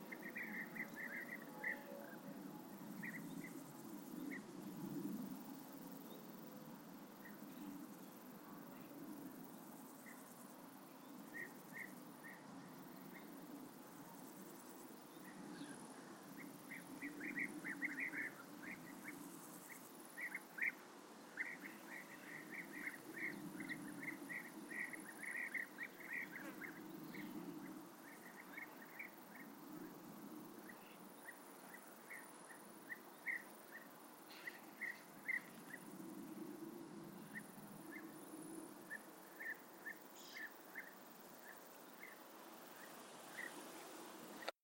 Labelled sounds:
European Bee-eater (Merops apiaster)
- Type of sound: call